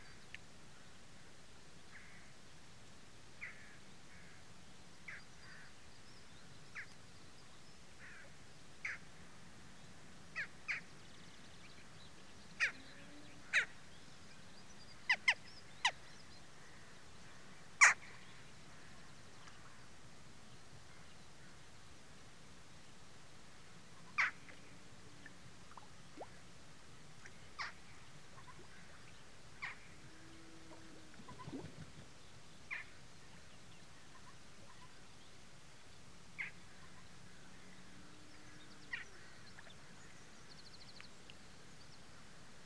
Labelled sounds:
Western Jackdaw (Coloeus monedula)
- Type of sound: flight call
- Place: Ballyvoge, Cork, County Cork, Ireland
- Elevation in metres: 50
- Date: 2022-06-17 07:30